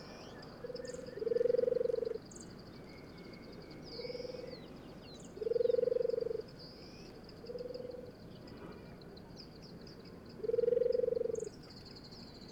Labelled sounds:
Madagascar Hoopoe (Upupa marginata)
- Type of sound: song